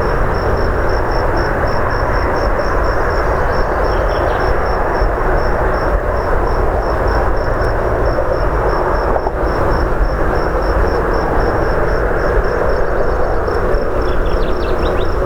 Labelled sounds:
Kirtland's Warbler (Setophaga kirtlandii)